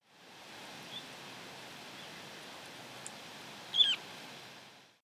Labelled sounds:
Little Ringed Plover (Charadrius dubius)
- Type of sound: flight call
- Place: Lisle-sur-Tarn, Tarn, Occitanie, France
- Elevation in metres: 130
- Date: 2020-07-02 10:30